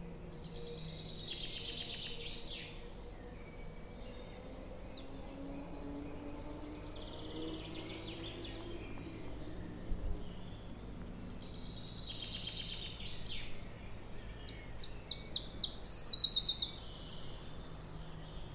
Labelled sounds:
Iberian Chiffchaff (Phylloscopus ibericus)
- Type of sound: song